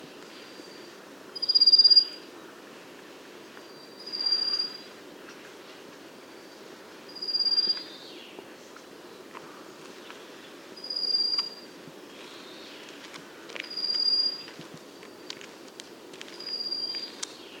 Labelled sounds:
Rufous-faced Warbler (Abroscopus albogularis)
- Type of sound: song
- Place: Nanheng, Taiwan
- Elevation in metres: 1400
- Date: 2020-05-14 06:00